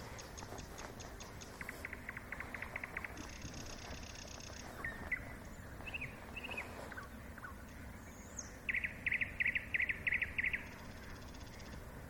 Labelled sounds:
Thrush Nightingale (Luscinia luscinia)
- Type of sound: song